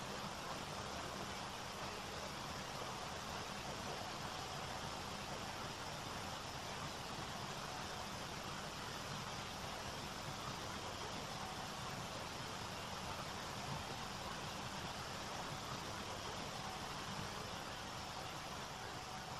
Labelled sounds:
European Green Woodpecker (Picus viridis)
- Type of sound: call